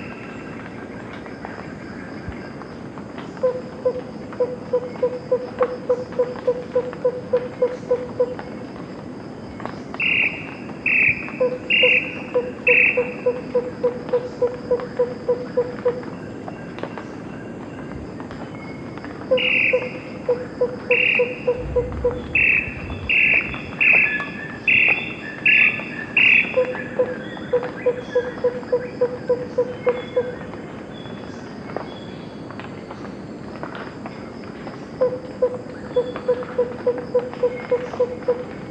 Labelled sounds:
Red-crowned Barbet (Psilopogon rafflesii)
- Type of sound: call